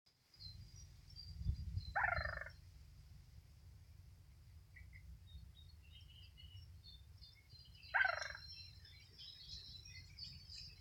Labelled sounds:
Little Crake (Zapornia parva)
- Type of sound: alarm call, call
- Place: Gmina Goleniów, Powiat goleniowski, Zachodniopomorskie, Poland
- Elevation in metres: 0
- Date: 2020-06-20 14:00